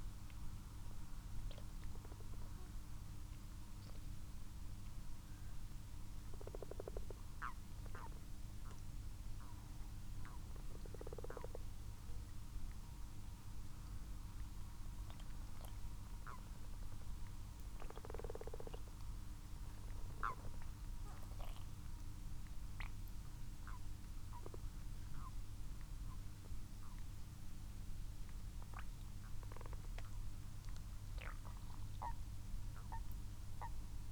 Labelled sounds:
Common Frog (Rana temporaria)
- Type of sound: advertisement call